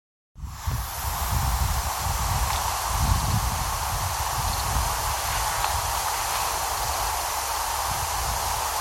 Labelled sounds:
Lapland Longspur (Calcarius lapponicus)
- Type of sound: flight call
- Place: Leersumse Veld, Netherlands
- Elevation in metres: 20
- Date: 2021-10-08 13:17